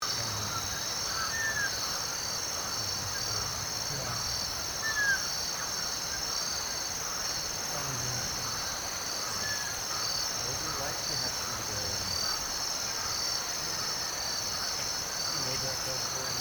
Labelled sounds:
Red-throated Piping Guan (Pipile cujubi)
- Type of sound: call
- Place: Cristalino Jungle Lodge-Limao, Alta Floresta, Mato Grosso, Brazil
- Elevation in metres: 240
- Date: 2018-08-04 17:30
- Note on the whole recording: About 40ft away on edge of grassy yard in middle of what appears to be previously logged terra firme. Single widely spaced whistles leading up to series of 5 faster and louder ascending whistles starting at 0:45, the ascending series then ending with one descending whistle. Perched in a tree right out in the open